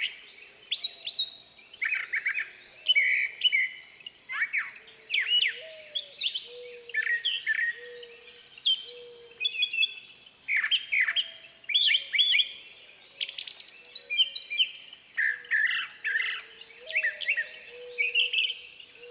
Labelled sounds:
Brown Thrasher (Toxostoma rufum)
- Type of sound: song